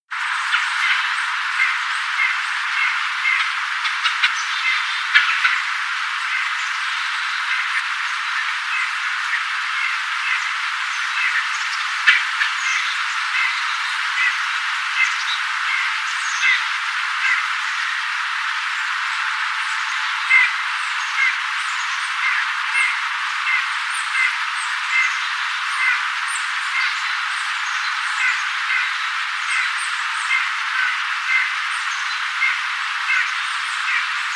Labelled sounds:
White-breasted Nuthatch (Sitta carolinensis)
- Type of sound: call
- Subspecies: carolinensis
- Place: Overland Park Arboretum & Botanical Gardens, Johnson County, Kansas, United States
- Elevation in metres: 300
- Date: 2015-12-12 12:30
- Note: Same individual(s) as XC297084 and XC297088. Amplification, low and high pass filters used in Audacity